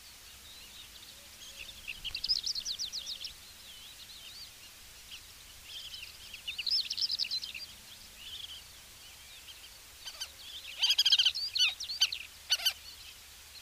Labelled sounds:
Greater Short-toed Lark (Calandrella brachydactyla)
- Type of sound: song